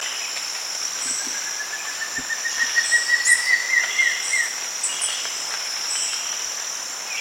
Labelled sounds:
Greyish Mourner (Rhytipterna simplex)
- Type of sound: song
- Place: Kourou, piste de la Montagne Plomb, French Guiana
- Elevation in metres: 10
- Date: 2018-10-14 09:00